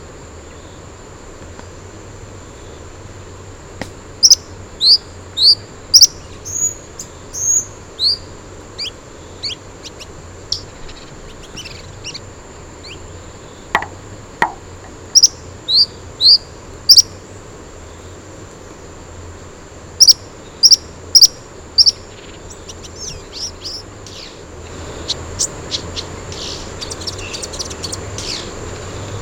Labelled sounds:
Scaly-breasted Hummingbird (Phaeochroa cuvierii)
- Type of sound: song